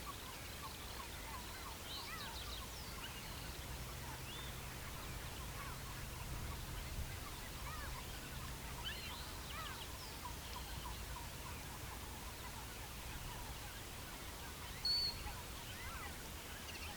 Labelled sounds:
Western Marsh Harrier (Circus aeruginosus)
- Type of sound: call